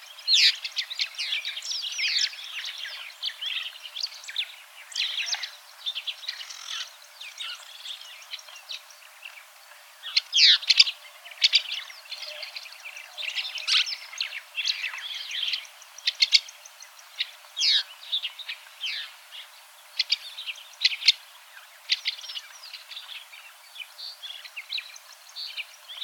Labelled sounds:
South African Cliff Swallow (Petrochelidon spilodera)
- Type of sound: call